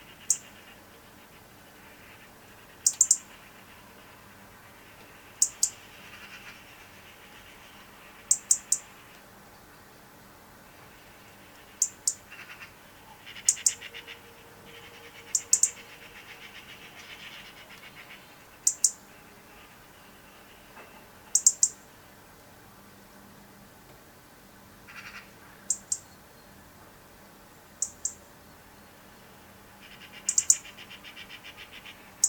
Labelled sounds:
European Robin (Erithacus rubecula)